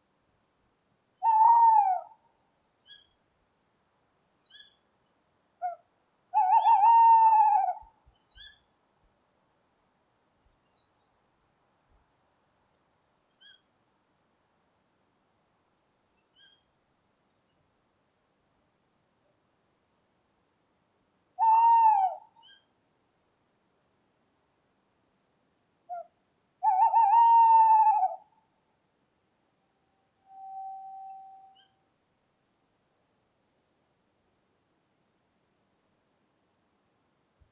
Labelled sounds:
Tawny Owl (Strix aluco)